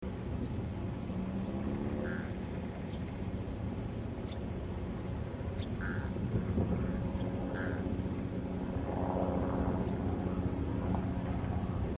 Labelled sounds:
Chilean Flamingo (Phoenicopterus chilensis)
- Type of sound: call
- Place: Laguna José Ignacio, Maldonado, Uruguay
- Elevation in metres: 00
- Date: 2008-08-25 16:15